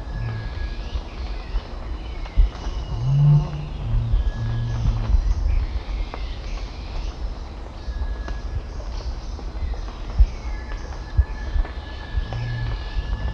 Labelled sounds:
Razor-billed Curassow (Mitu tuberosum)
- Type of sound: song